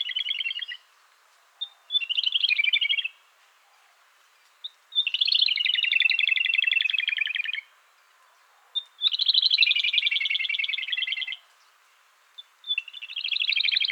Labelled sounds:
Rufous-tailed Robin (Larvivora sibilans)
- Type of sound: subsong